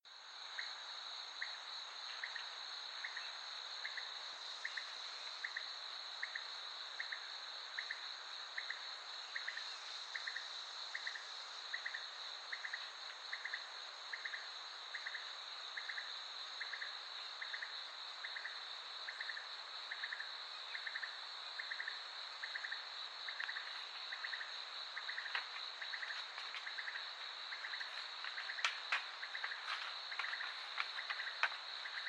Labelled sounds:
Speckled Tinkerbird (Pogoniulus scolopaceus)
- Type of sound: song
- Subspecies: flavisquamatus
- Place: Obala, Centre, Cameroon
- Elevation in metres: 550
- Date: 2014-12-13 10:00
- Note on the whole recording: Complete song phrase. Some noise of falling leaves towards end of recording